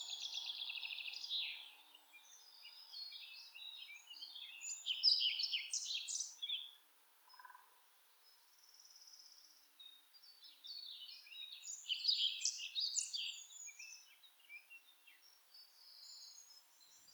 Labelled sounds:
European Pied Flycatcher (Ficedula hypoleuca)
- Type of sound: song